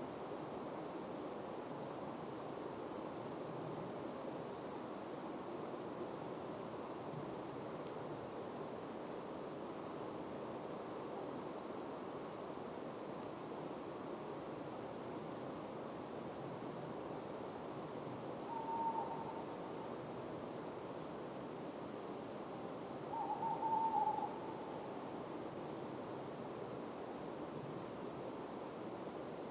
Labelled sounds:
Tawny Owl (Strix aluco)
- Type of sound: song